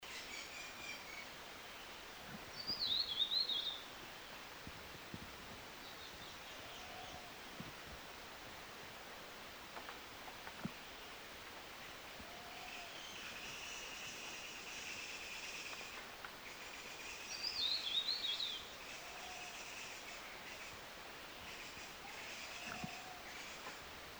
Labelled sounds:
Grey-throated Chat (Granatellus sallaei)
- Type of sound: call, song
- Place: Rio Bravo Research Area, Orange Walk Dist., Belize
- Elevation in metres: 100
- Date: 1994-02-19
- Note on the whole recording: Natural song followed by call